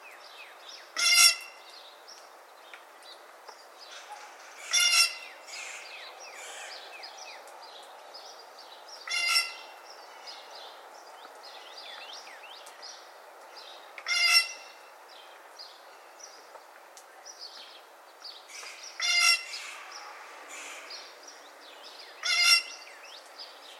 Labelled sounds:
Blue Jay (Cyanocitta cristata)
- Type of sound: call
- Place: San Antonio, Bexar, Texas, United States
- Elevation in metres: 280
- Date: 2013-02-09 10:00
- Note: Some high-pass filtering